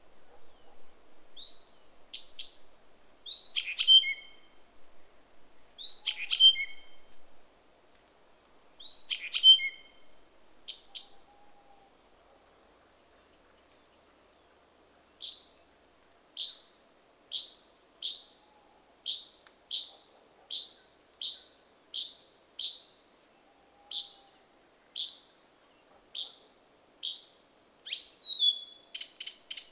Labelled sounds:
Blyth's Reed Warbler (Acrocephalus dumetorum)